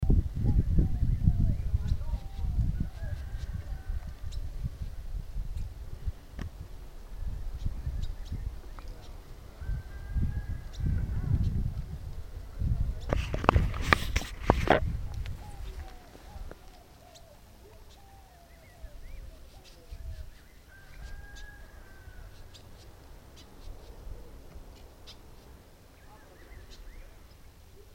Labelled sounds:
Black-headed Siskin (Spinus notatus)
- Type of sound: call
- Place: Montaña de Izopo, Francisco Morazán, Honduras
- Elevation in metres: 1600
- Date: 2016-02-23 15:30